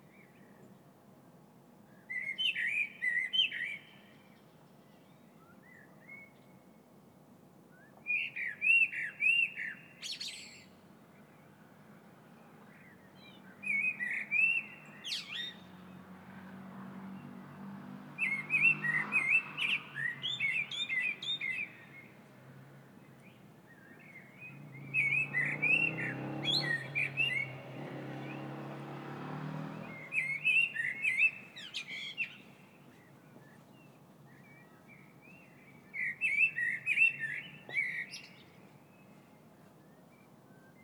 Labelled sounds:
Common Blackbird (Turdus merula)